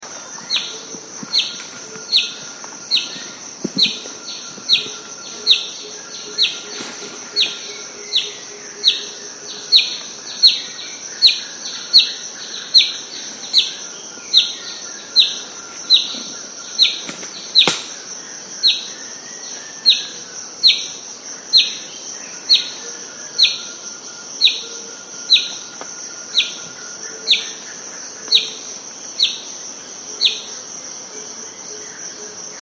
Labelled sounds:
Western Bearded Greenbul (Criniger barbatus)
- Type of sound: call
- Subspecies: barbatus
- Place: Atewa Range, Ghana
- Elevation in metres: 800
- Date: 2014-02-08 10:30